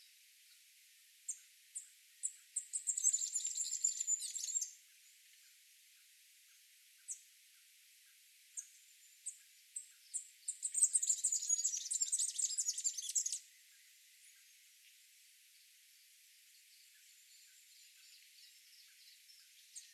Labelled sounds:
Masked Flowerpiercer (Diglossa cyanea)
- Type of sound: song
- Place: Reserva Yanacocha, Volcan Pichincha, Pichincha, Ecuador
- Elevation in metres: 3500
- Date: 2015-04-03 08:30